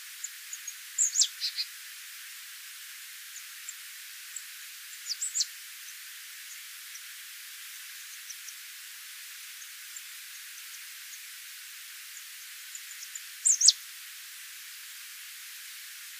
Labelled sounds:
Marsh Tit (Poecile palustris)